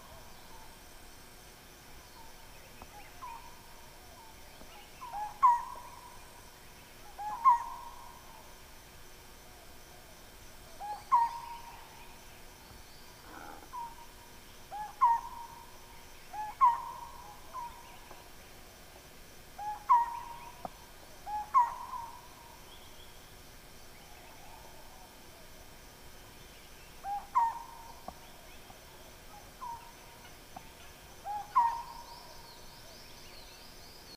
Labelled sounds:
Lineated Barbet (Psilopogon lineatus)